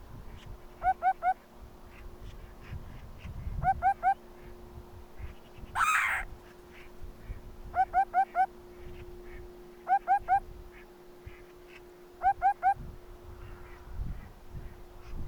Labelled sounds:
Eurasian Hoopoe (Upupa epops)